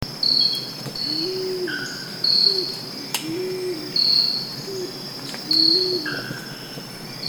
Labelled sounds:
Scaled Pigeon (Patagioenas speciosa)
- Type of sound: song
- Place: Sucupira - Santa Cruz Cabrália, Bahia, Brazil
- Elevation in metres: 80
- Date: 2015-09-25 07:00
- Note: FCF01537 - Fonoteca Casa da Floresta